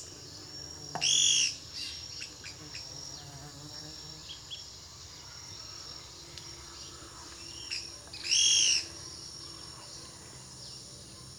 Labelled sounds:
Pale-eyed Pygmy Tyrant (Atalotriccus pilaris)
- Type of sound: song